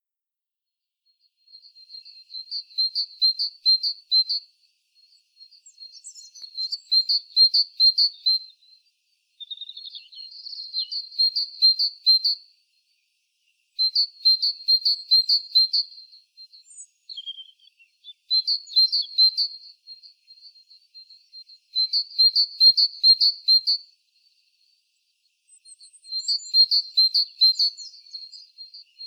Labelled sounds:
Great Tit (Parus major)
- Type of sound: song
- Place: Albé, Bas-Rhin, Alsace, France
- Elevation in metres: 320
- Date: 2015-04-10 05:30